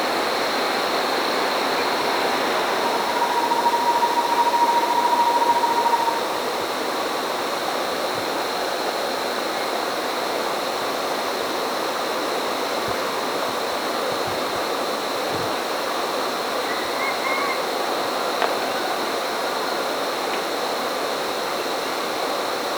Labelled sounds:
Asian Barred Owlet (Glaucidium cuculoides)
- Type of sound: song
- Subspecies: bruegeli
- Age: adult
- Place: Ban Luang, Chom Thong District, Chiang Mai, Thailand
- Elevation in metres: 650
- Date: 2024-02-27 05:00